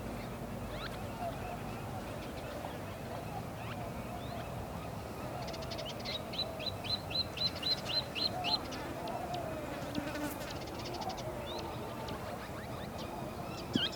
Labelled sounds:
Scissor-tailed Kite (Chelictinia riocourii)